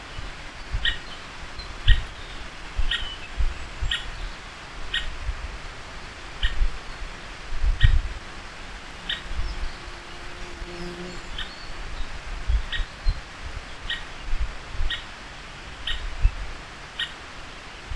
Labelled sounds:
White-backed Woodpecker (Dendrocopos leucotos)
- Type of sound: begging call
- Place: Gaming, Austria, Scheibbs, Niederösterreich
- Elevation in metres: 1000
- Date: 2020-06-04 11:30